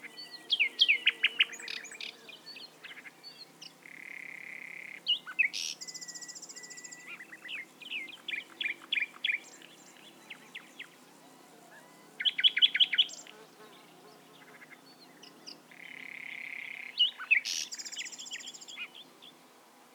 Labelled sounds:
Common Nightingale (Luscinia megarhynchos)
- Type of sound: song